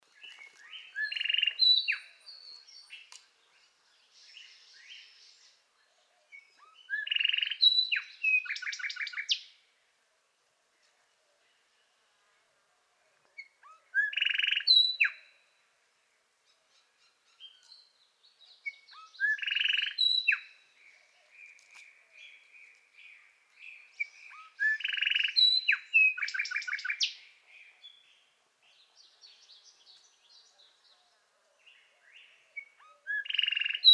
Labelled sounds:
Sinaloa Wren (Thryophilus sinaloa)
- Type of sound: call, song
- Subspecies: cinereus
- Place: Minas Nuevas, Álamos, Sonora, Mexico
- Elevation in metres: 400
- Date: 2018-05-15 06:32